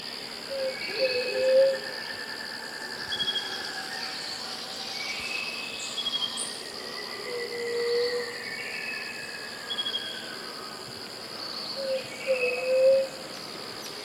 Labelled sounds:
White-tipped Dove (Leptotila verreauxi)
- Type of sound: song
- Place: Raudales road, Chiapas, Mexico
- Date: 2003-04-14 08:15
- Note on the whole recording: ID certainty 90%. (Archiv. tape 167 side A track 6 seq. B)